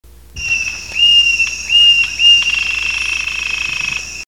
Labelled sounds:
Yellow-billed Jacamar (Galbula albirostris)
- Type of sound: song
- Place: Bakhuys mountains, Suriname
- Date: 2006-05-14